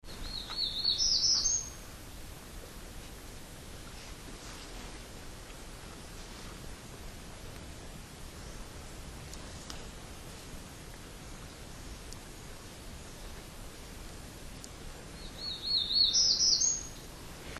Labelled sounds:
Townsend's Warbler (Setophaga townsendi)
- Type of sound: song
- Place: Telus tower trail, Calvert Island, BC, Canada
- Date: 2012-06-13 10:00